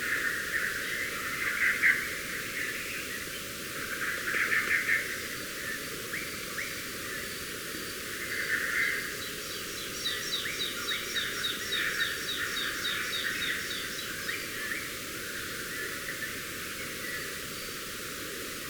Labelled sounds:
Little Greenbul (Eurillas virens)
- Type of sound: song